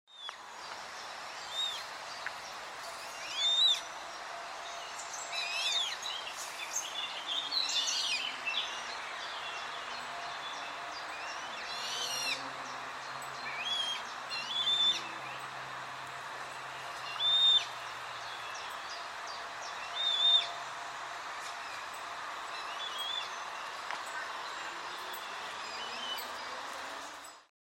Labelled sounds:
Eurasian Coot (Fulica atra)
- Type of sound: begging call
- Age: juvenile
- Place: Dommeilplantsoen, near Genneper Parken, Eindhoven, Noord-Brabant, Netherlands
- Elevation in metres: 20
- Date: 2020-06-30 11:34
- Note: Traffiç noise